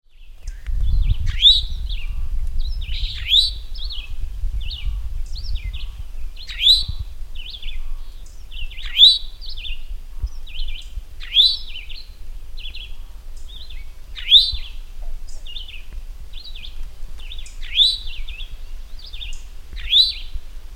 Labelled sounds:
Eastern Towhee (Pipilo erythrophthalmus)
- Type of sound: call
- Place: Vixen Lake, Kawartha Highlands, Ontario, Canada
- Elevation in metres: 280
- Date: 2011-07-13 5:32